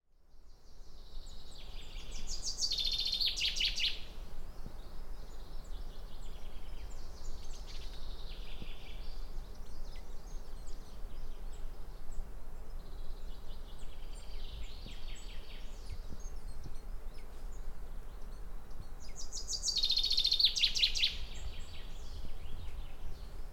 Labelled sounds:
Common Chaffinch (Fringilla coelebs)
- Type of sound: song
- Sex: male
- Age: adult
- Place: Borjomi-Kharagauli NP - HQ area, Georgia
- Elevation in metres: 850
- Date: 2022-05-04 06:30
- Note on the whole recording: Song from bird in freshly emerged spring foliage in woodland along trail. Same bird as featured at XC734559